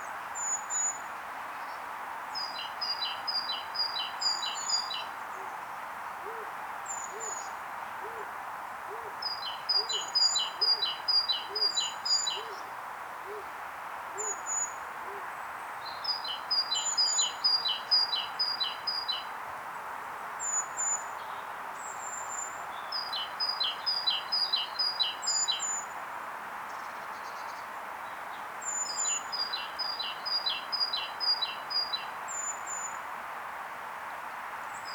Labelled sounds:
Stock Dove (Columba oenas)
- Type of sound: song